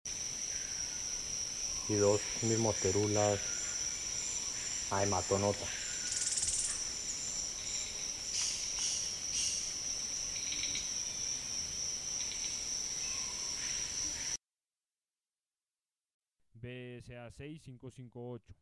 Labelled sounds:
Rufous-backed Stipplethroat (Epinecrophylla haematonota)
- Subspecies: haematonota
- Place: PNN Chiribiquete, cunaré- Amú, Colombia
- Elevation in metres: 350
- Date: 2001-01-02